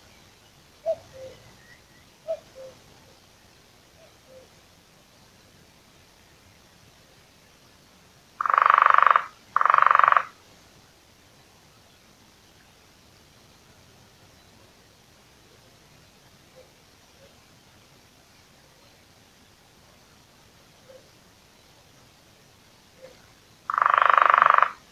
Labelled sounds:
Lesser Spotted Woodpecker (Dryobates minor)
- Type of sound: drumming